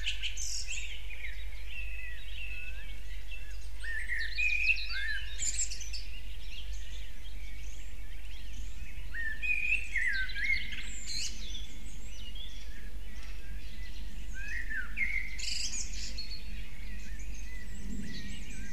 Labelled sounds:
Common Blackbird (Turdus merula)
- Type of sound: song